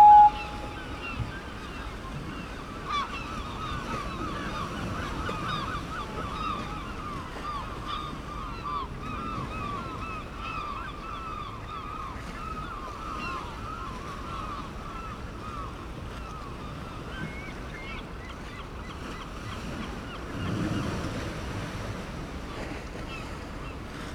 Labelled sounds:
European Herring Gull (Larus argentatus)